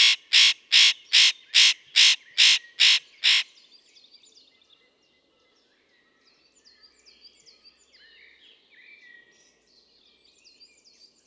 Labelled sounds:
Spotted Nutcracker (Nucifraga caryocatactes)
- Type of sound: call